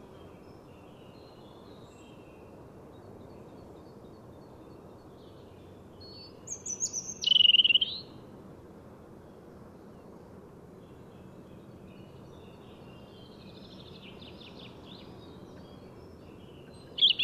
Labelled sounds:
European Robin (Erithacus rubecula)
- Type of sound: song